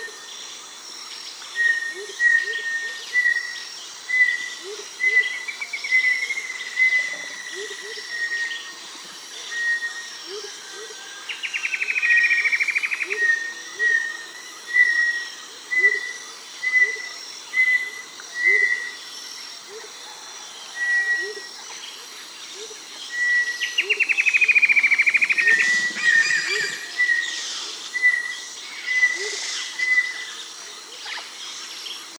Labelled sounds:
Bartlett's Tinamou (Crypturellus bartletti)
- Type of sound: Song